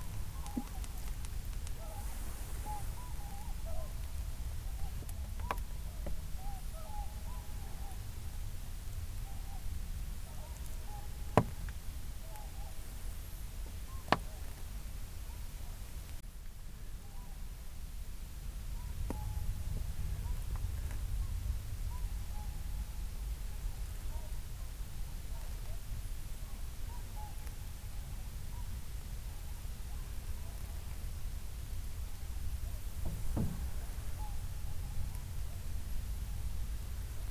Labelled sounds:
Whooper Swan (Cygnus cygnus)
- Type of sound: flight call